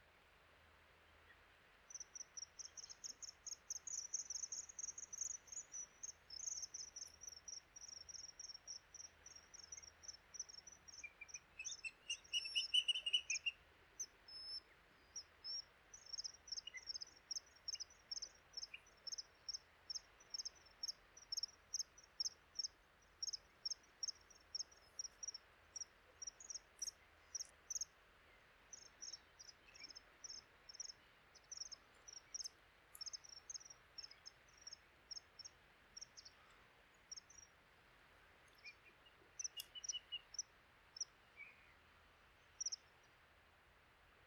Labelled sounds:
Common Kingfisher (Alcedo atthis)
- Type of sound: call, duet, song
- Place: Vorpommern-Greifswald (near Peenemünde), Mecklenburg-Vorpommern, Germany
- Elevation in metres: 0
- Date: 2023-09-26 07:50